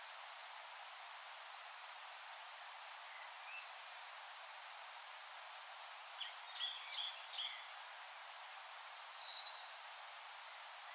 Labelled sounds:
Song Thrush (Turdus philomelos)
- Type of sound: song